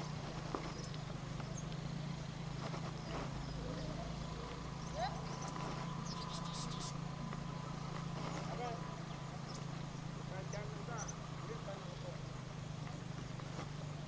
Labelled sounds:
Yellow Penduline Tit (Anthoscopus parvulus)
- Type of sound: call